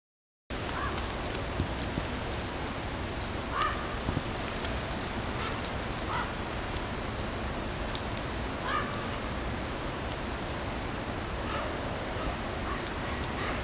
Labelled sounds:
Northern Raven (Corvus corax)
- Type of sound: flight call
- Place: Stupava, Malacky District, Bratislava Region, Slovakia
- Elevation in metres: 380
- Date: 2022-11-23 11:30
- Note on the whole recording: two flying birds together, old maple-beech forest, high-passed and normalized, rain, no wind, +4 degrees C, two separate recordings - divided by silence